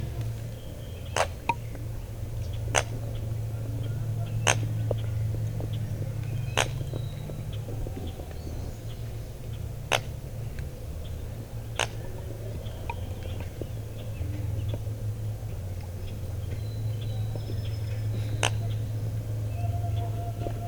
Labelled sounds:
American Coot (Fulica americana)
- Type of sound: call
- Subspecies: americana
- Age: adult
- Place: Mexico City, Federal District, laguna de San Gregorio Atpulco, Mexico
- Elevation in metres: 2200
- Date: 2020-07-20 07:30
- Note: mic parabólico MA1Len 13 en Tascam DR40X